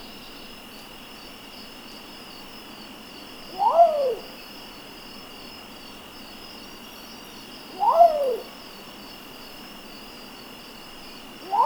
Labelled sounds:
Long-tailed Potoo (Nyctibius aethereus)
- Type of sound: canto